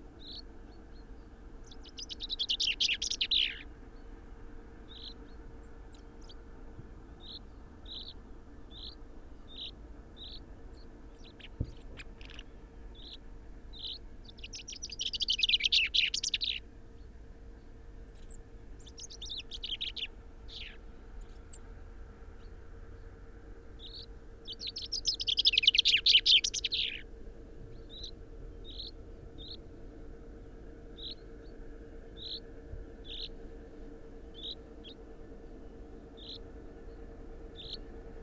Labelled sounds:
Common Chaffinch (Fringilla coelebs)